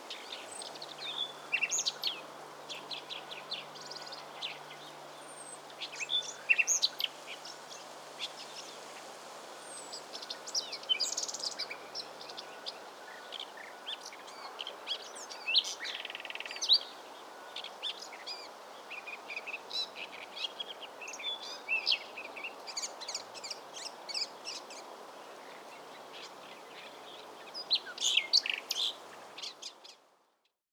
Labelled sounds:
Common Nightingale (Luscinia megarhynchos)
- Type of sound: song